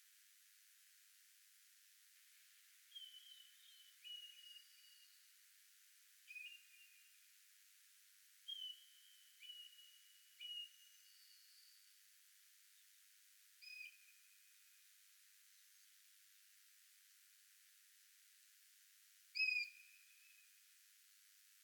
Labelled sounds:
European Golden Plover (Pluvialis apricaria)
- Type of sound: nocturnal flight call
- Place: Maresme (near El Masnou), Barcelona, Catalunya, Spain
- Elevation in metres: 40
- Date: 2022-11-28 04:08
- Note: Looks like Golden Plover, Pluvialis apricaria